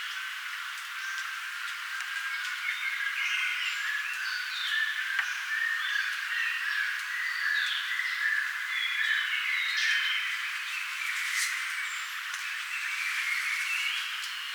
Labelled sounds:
Barred Long-tailed Cuckoo (Cercococcyx montanus)
- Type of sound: song
- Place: Vikongwa camp and general area, Ndundulu, Udzungwa Mts, Tanzania
- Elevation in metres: 1350
- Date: 2018-11-02 07:33